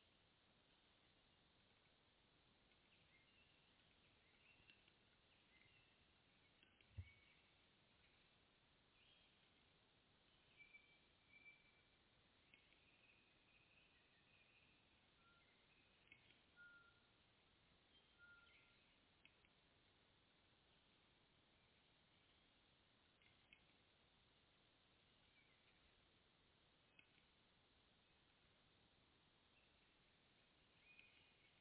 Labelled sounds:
Western Capercaillie (Tetrao urogallus)
- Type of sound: song